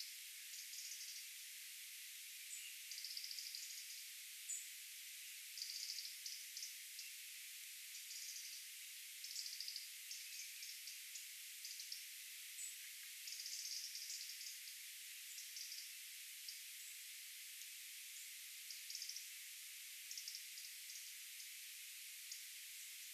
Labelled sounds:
European Robin (Erithacus rubecula)
- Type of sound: call